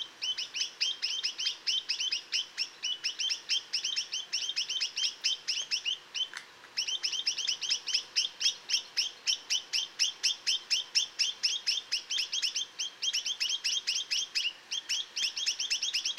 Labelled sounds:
Chinese Nuthatch (Sitta villosa)
- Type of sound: call